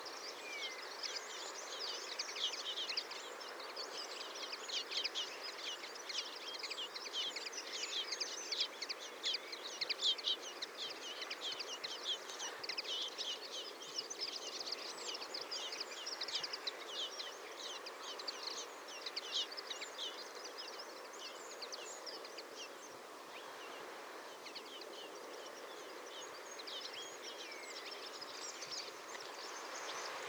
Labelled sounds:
Common Linnet (Linaria cannabina)
- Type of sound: call, flight call
- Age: juvenile
- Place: Ouessant, Finistère, Bretagne, France
- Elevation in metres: 20
- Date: 2020-08-16 09:00